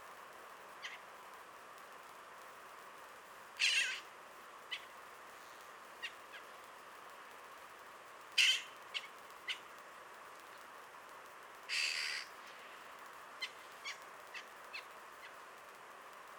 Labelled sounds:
Western Jackdaw (Coloeus monedula)
- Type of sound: call